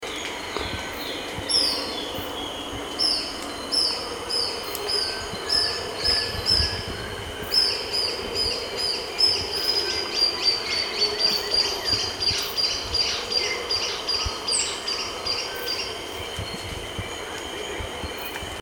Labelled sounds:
Pied Puffbird (Notharchus tectus)
- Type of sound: call, song
- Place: Amajari, State of Roraima, Brazil
- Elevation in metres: 130
- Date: 2019-01-26 07:30